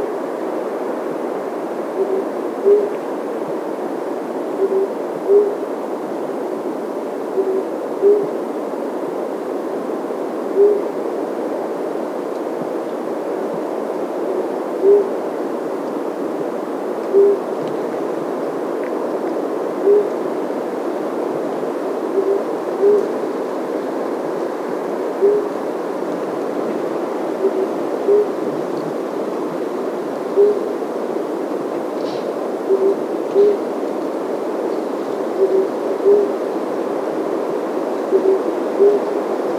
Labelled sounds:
Flammulated Owl (Psiloscops flammeolus)
- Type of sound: song